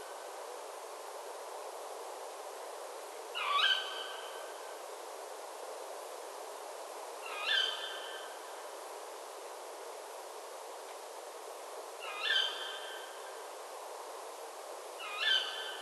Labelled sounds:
Tawny Owl (Strix aluco)
- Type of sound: call